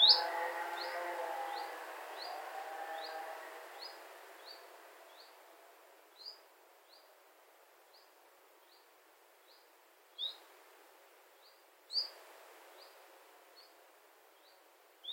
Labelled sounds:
Common Chiffchaff (Phylloscopus collybita)
- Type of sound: call